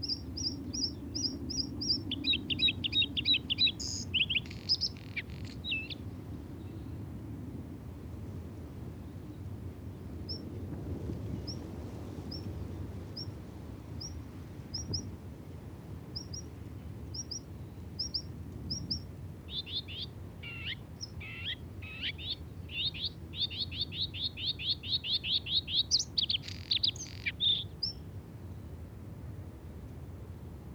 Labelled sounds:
Bluethroat (Luscinia svecica)
- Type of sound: song